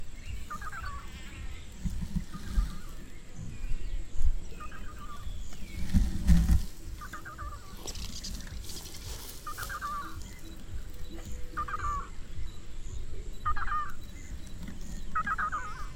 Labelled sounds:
Southern Banded Snake Eagle (Circaetus fasciolatus)
- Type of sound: call, song
- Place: Arabuko-Sokoke Forest, Kilifi County, Kenya
- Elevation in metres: 20
- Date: 2022-11-25 10:30